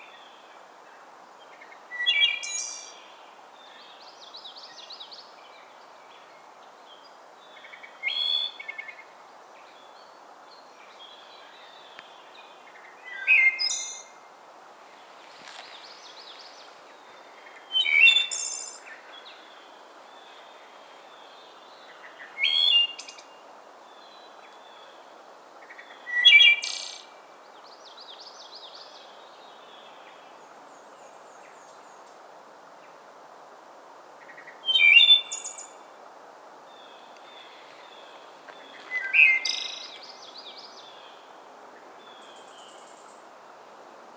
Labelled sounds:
Wood Thrush (Hylocichla mustelina)
- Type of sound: song